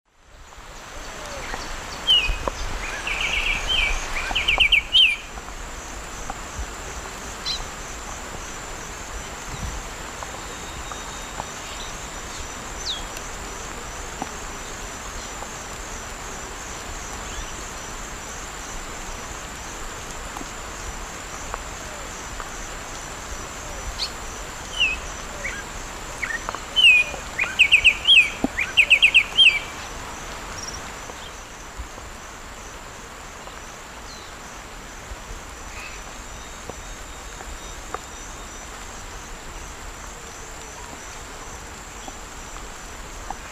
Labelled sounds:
Black-striped Sparrow (Arremonops conirostris)
- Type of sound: song
- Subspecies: pastazae
- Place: Pastaza: Kapawi area, left bank Río Pastaza, Ecuador
- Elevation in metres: 250